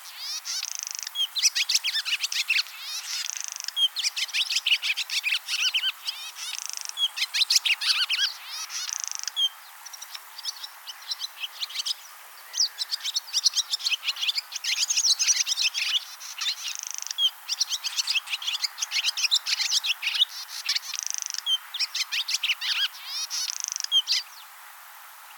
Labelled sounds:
Barn Swallow (Hirundo rustica)
- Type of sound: song